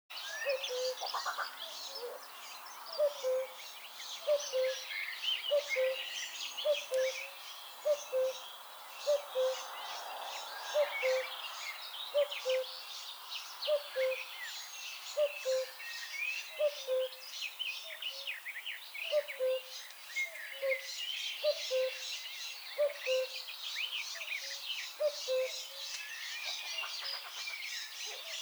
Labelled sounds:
Common Cuckoo (Cuculus canorus)
- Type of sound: call, duet, excited calls, song
- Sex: female, male
- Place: Kiegrube Thaining Ostseite, Landsberg am Lech (near Thaining), Oberbayern, Bayern, Germany
- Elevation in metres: 700
- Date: 2020-05-09 05:53
- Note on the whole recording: cut of a very long dawn recording at the eastside of the gravel pit, when the two Cuculi, calling nearly all the time, came very near the hided microphone